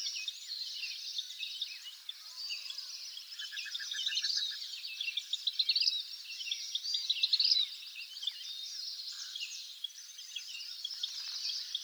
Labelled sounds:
Vermilion Flycatcher (Pyrocephalus obscurus)
- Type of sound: dawn song